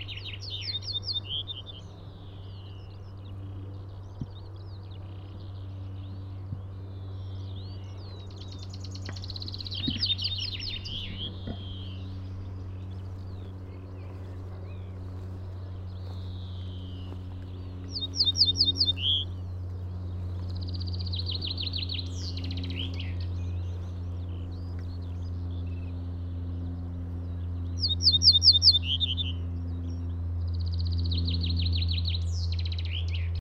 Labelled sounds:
Ortolan Bunting (Emberiza hortulana)
- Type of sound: song